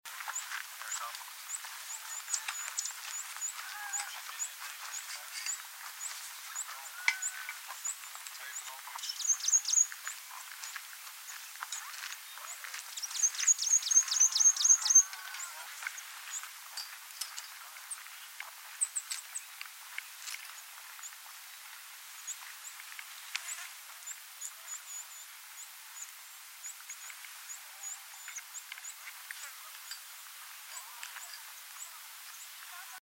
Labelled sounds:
Mouse-colored Penduline Tit (Anthoscopus musculus)
- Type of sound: call, song
- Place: Borena, Oromia, Ethiopia
- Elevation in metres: 750
- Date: 2015-01-17 10:02